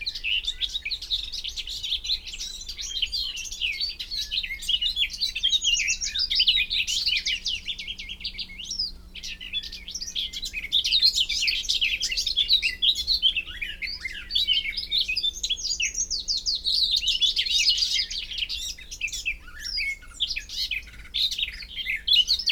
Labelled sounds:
Garden Warbler (Sylvia borin)
- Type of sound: song